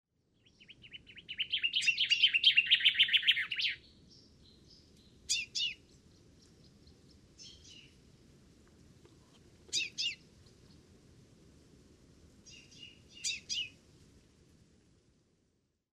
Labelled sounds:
Common Chaffinch (Fringilla coelebs)
- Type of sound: call, song
- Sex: male
- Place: Tenerife (near Los Silos), Santa Cruz de Tenerife, Canarias, Spain
- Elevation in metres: 1000
- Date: 2020-02-19 08:30
- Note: Song phrase followed by calls. Another Chaffinch calling low in the background